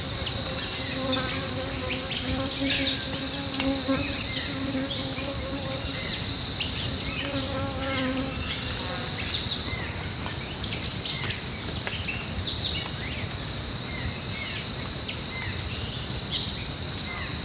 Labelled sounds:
Chestnut-shouldered Antwren (Euchrepomis humeralis)
- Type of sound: call, song
- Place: Pastaza: Churunalpi, 5 km N Canelos, Ecuador
- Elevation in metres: 600
- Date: 1996-09-15